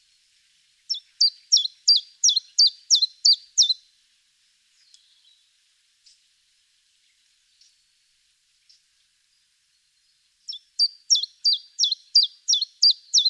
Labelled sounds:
Common Chiffchaff (Phylloscopus collybita)
- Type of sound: song
- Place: Cours, Deux-Sèvres, Nouvelle-Aquitaine, France
- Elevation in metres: 160
- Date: 2018-04-10 15:00
- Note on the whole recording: Tascam DR05 - Parabole Wildtronics